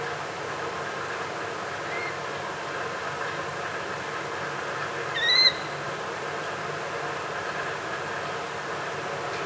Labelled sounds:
Little Grebe (Tachybaptus ruficollis)
- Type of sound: nocturnal flight call
- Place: Montpellier, Hérault, Occitanie, France
- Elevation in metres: 40
- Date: 2022-04-18 01:54